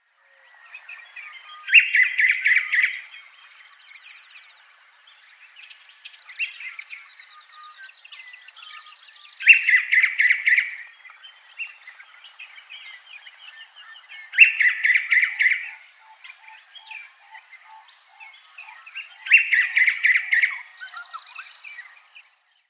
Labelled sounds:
Hooded Robin (Melanodryas cucullata)
- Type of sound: song
- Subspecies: cucullata
- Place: Bowra Station, near Cunnamulla, Queensland, Australia
- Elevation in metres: 200
- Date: 2015-10-15 06:00